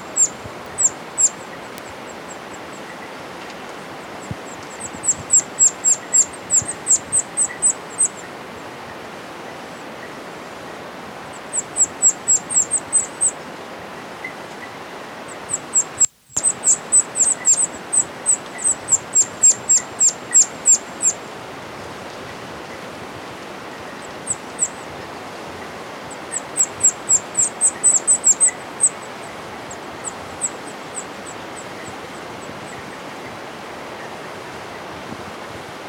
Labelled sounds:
Masked Mountain Tanager (Tephrophilus wetmorei)
- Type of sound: song?